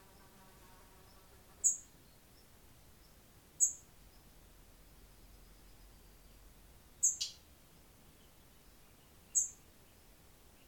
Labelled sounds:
Black Redstart (Phoenicurus ochruros)
- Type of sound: alarm call, begging call, call
- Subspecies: ochruros
- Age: adult, juvenile
- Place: Kanaren, Völkermarkt, Kärnten, Austria
- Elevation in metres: 500
- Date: 2020-06-01 12:15